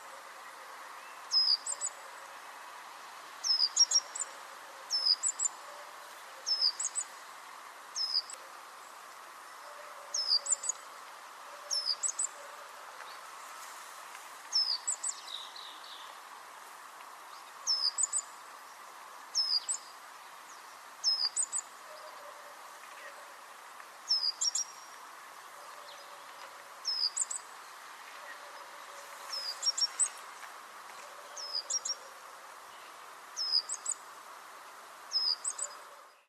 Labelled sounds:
Great Tit (Parus major)